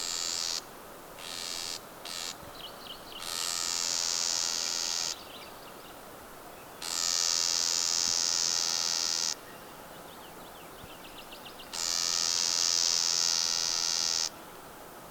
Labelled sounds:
Chinese Bush Warbler (Locustella tacsanowskia)
- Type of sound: song